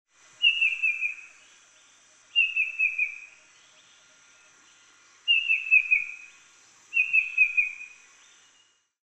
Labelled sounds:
Banded Bay Cuckoo (Cacomantis sonneratii)